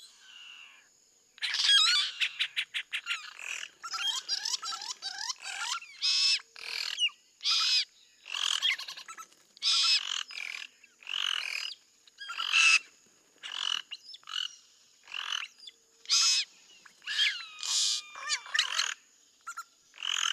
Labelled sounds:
Yellow-rumped Cacique (Cacicus cela)